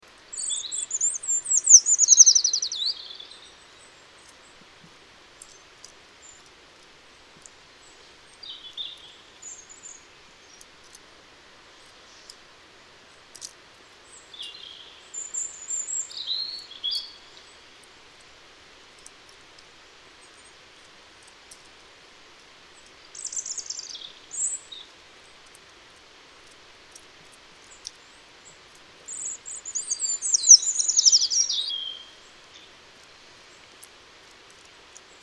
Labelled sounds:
Eurasian Treecreeper (Certhia familiaris)
- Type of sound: song
- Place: Lac d'Eupen, Eupen, Liège, Belgium
- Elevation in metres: 400
- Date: 2015-03-22